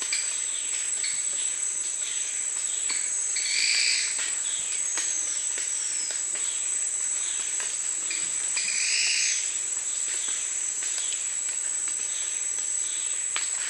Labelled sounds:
Helmeted Pygmy Tyrant (Lophotriccus galeatus)